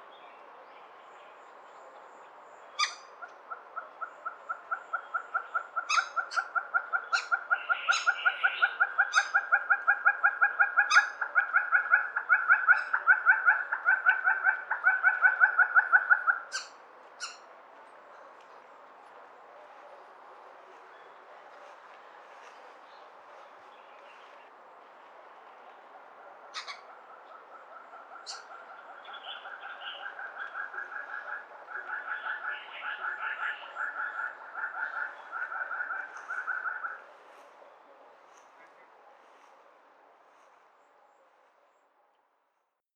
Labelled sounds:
Western Red-billed Hornbill (Tockus kempi)
- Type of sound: song